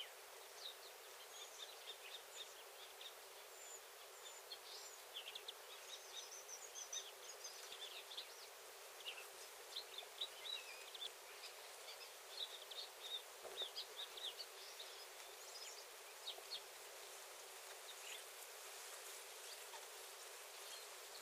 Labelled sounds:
Bluethroat (Luscinia svecica)
- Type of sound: subsong